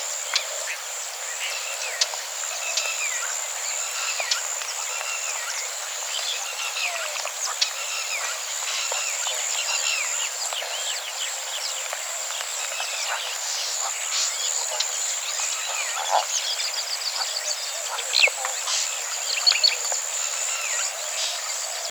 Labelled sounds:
Paddyfield Warbler (Acrocephalus agricola)
- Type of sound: call